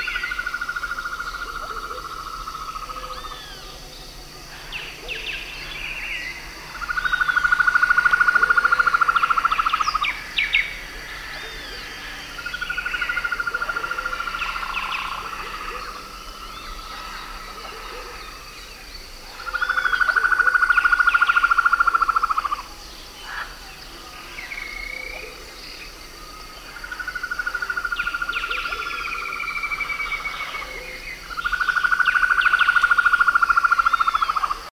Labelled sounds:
Amazonian Antshrike (Thamnophilus amazonicus)
- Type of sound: song